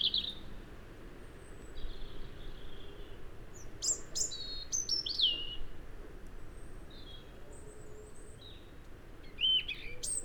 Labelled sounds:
European Robin (Erithacus rubecula)
- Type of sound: song